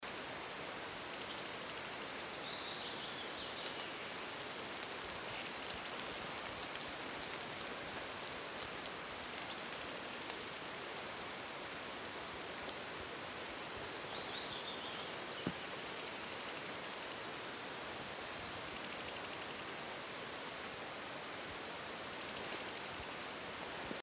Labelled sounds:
Hazel Grouse (Tetrastes bonasia)
- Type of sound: call
- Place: Sorsele, Västerbottens län, Sweden
- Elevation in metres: 420
- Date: 2015-07-09 13:00